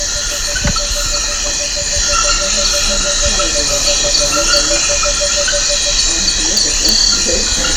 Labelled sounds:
Tawny-bellied Screech Owl (Megascops watsonii)
- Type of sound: song
- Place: Sacha Lodge, Rio Napo, Orellana, Ecuador
- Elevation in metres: 250
- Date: 1998-03-03